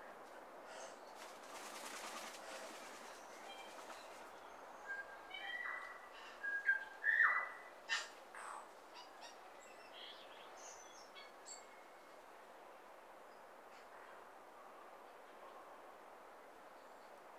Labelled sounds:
Tui (Prosthemadera novaeseelandiae)
- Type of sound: song